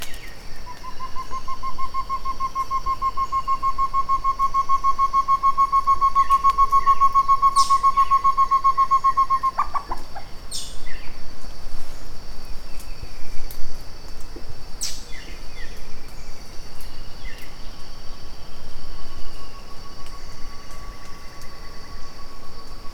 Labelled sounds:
Short-tailed Antthrush (Chamaeza campanisona)
- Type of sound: song
- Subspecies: tshororo
- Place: Salto Encantado Provincial Park, Misiones, Argentina
- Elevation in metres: 460
- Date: 2015-03-08 06:30